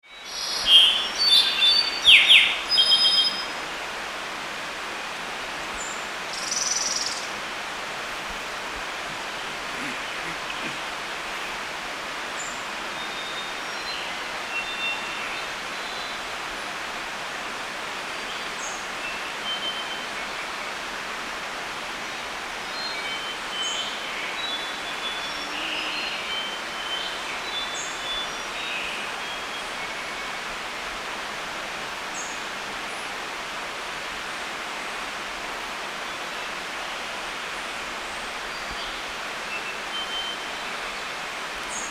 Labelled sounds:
Slate-colored Solitaire (Myadestes unicolor)
- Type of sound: song
- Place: Honduras Cusuco National Park, Honduras
- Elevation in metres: 1565
- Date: 2012-07-06 08:10